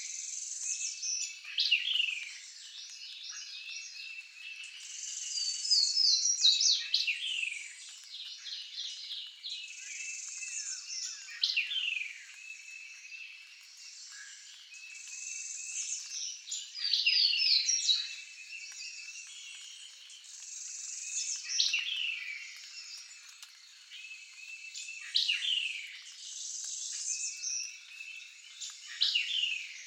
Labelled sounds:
White-eyed Vireo (Vireo griseus)
- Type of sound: dawn song